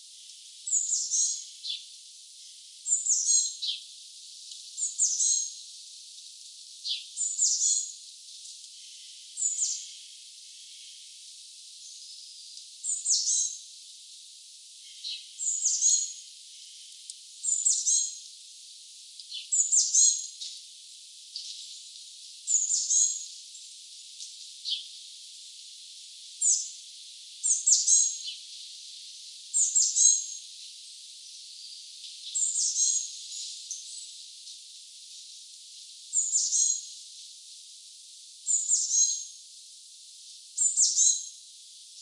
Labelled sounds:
Eurasian Blue Tit (Cyanistes caeruleus)
- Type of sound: call